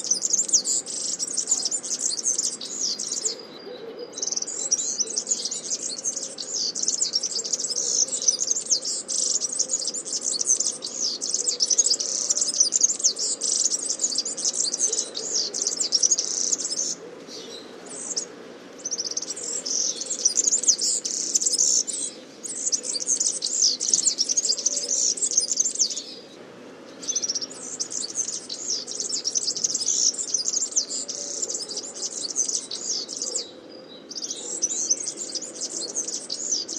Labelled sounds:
European Serin (Serinus serinus)
- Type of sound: song